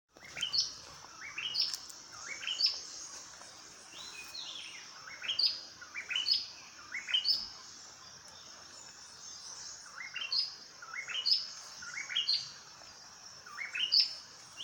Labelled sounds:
Bay Wren (Cantorchilus nigricapillus)
- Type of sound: song
- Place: El Valle de Antón, Coclé Province, Panama
- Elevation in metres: 600
- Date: 2021-08-12 06:52